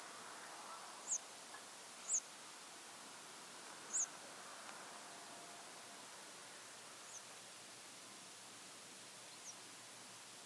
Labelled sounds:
Hawfinch (Coccothraustes coccothraustes)
- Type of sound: flight call
- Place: Kalmthout, Antwerpen, Vlaanderen, Belgium
- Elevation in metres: 30
- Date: 2018-09-15 00:00